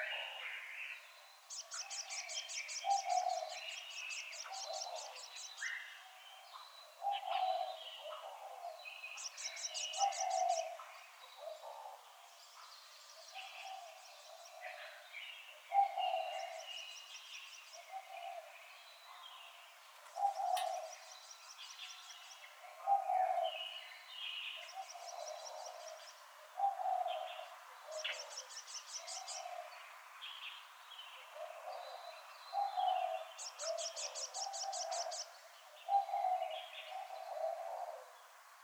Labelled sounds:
Japanese Tit (Parus minor)
- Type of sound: song